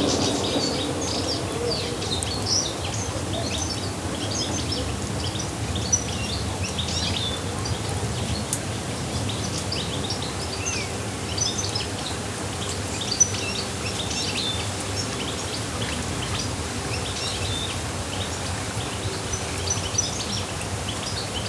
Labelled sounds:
Common Buzzard (Buteo buteo)
- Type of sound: flight call